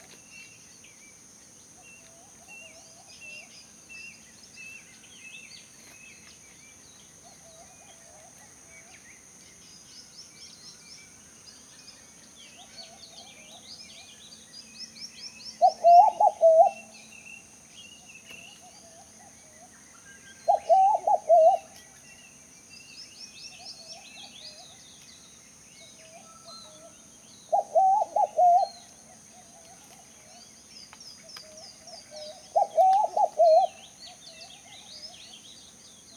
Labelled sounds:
Bar-shouldered Dove (Geopelia humeralis)
- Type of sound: song